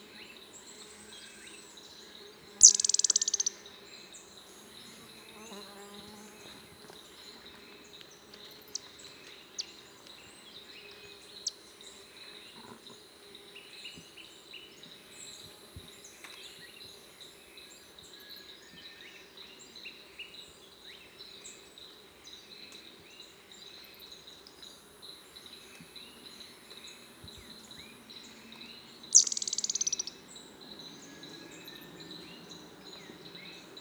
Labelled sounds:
Cinnamon Flycatcher (Pyrrhomyias cinnamomeus)
- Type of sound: song
- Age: adult
- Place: ECOAN Lodge, Abra Patricia, Peru
- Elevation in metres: 2300
- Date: 2022-11-14 17:00